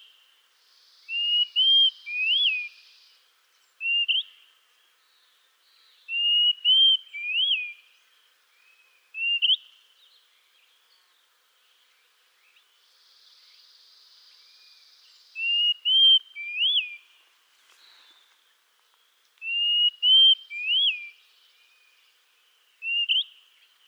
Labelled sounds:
Greater Pewee (Contopus pertinax)
- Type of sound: song